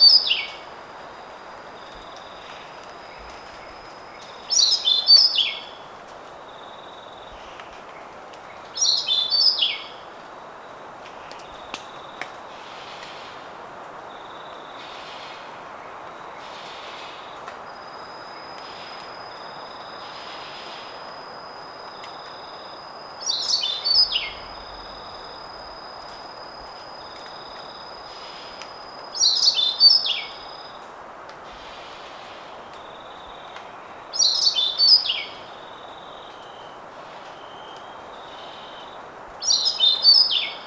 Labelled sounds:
Black-headed Nightingale-Thrush (Catharus mexicanus)
- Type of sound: song